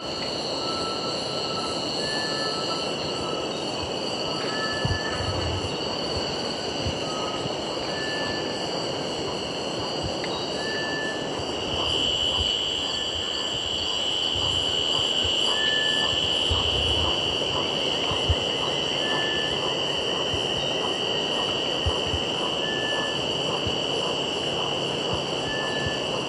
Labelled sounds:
Cinereous Tinamou (Crypturellus cinereus)
- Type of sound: song
- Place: Alta Floresta area, Mato Grosso, Brazil
- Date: 2005-07-23 17:00
- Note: ID certainty 100%. (Archiv. tape 374 side A track 10 seq. A)